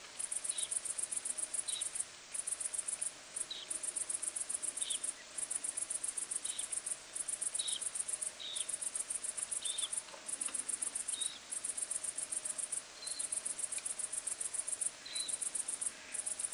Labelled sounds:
Dunlin (Calidris alpina)
- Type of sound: flight call
- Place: Observatoire pincipal du Banc des Oiseaux (near Merville-Franceville-Plage), Calvados, Normandie, France
- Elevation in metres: 10
- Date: 2023-09-12 04:00